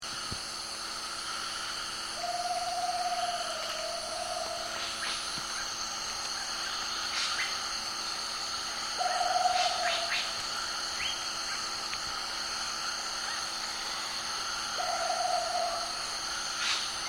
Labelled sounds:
Large Frogmouth (Batrachostomus auritus)
- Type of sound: song
- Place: Pahang; Deerland, Malaysia
- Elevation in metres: 35
- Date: 2009-11-15
- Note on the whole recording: Previously published on AVoCet as AV10533. Certainty: 100%. ID determined by: not specifically indicated; recordist normally sees birds recorded and indicates if any question; matches XC cuts. GPS: estimate from Google Earth